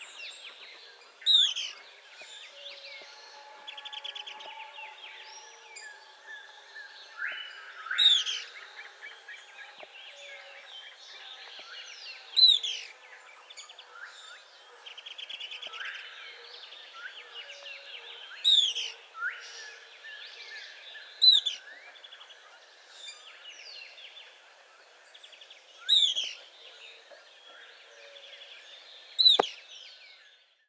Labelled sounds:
Grey-breasted Flycatcher (Lathrotriccus griseipectus)
- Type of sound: call
- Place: Jorupe NR, Loja, Ecuador
- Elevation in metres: 650
- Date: 2022-02-25 09:00